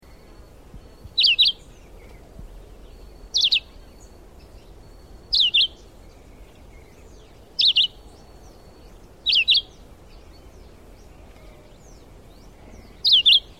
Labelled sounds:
Chivi Vireo (Vireo chivi)
- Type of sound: song
- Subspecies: chivi
- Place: Along road down to the Río Khatu; near Inquisivi, La Paz, Bolivia
- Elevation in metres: 2050
- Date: 1993-12-27 9:15
- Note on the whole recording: Near campsite at 2350 m